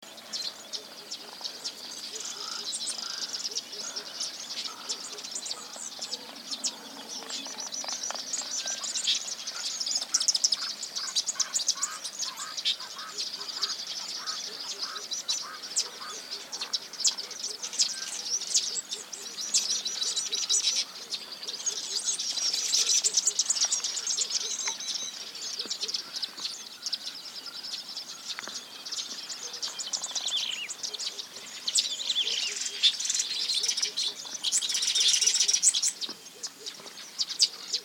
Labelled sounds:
Southern Red Bishop (Euplectes orix)
- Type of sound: call
- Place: Benfontijn Gamereserve, Lejweleputswa, Free State, South Africa
- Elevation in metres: 1200
- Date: 2013-01-10
- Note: Large group in a reed bed